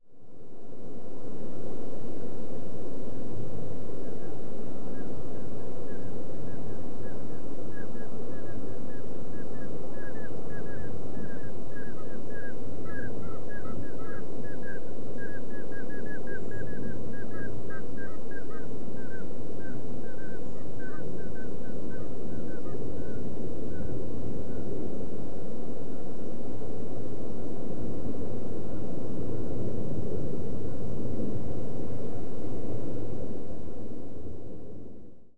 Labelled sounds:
Common Scoter (Melanitta nigra)
- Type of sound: nocturnal flight call
- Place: Landsort, Nynäshamn Municipality, Stockholms län, Sweden
- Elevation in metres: 10
- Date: 2022-04-16 00:30